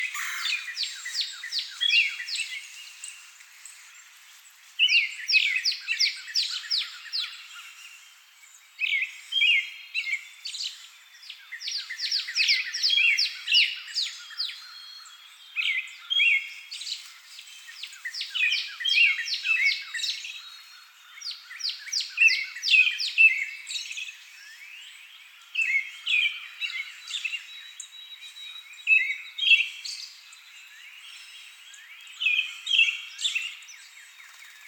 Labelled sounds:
Carolina Wren (Thryothorus ludovicianus)
- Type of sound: song
- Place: Hendrix Habitat - Fairview, Williamson County, Tennessee, United States
- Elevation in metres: 260
- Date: 2020-04-11 06:30